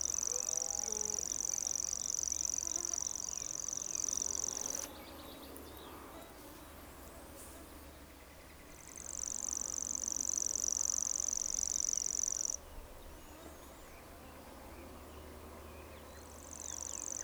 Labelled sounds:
Common Grasshopper Warbler (Locustella naevia)
- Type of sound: song